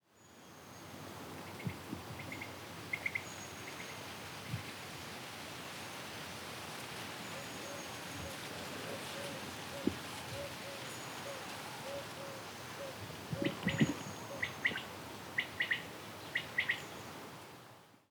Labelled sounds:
Common Quail (Coturnix coturnix)
- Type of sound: song
- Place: Ribeira do Almagem Zona Norte, Tavira, Faro, Portugal
- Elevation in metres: 10
- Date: 2021-07-26 19:51